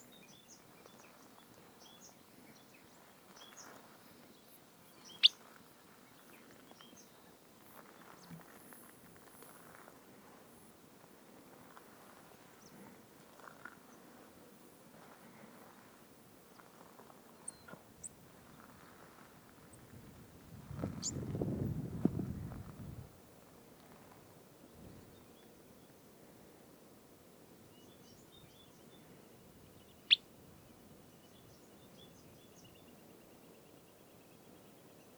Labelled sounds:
Two-banded Plover (Charadrius falklandicus)
- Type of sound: call